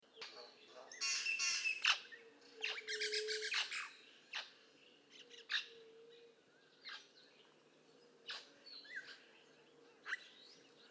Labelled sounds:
Mexican Cacique (Cassiculus melanicterus)
- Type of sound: call
- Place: Panuco Road, Sinaloa, Mexico
- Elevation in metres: 600
- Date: 2019-04-19 06:41
- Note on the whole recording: interval shortened at 1:15, before which some great display calls, after which some more general recording, probably of different birds, from a different direction; as for the "display calls", they seem like more than calls, but not the full "song"